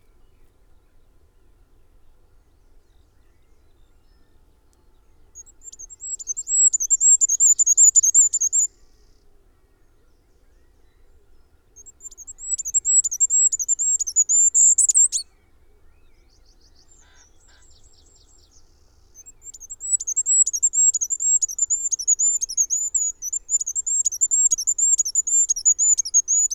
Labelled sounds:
Goldcrest (Regulus regulus)
- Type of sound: song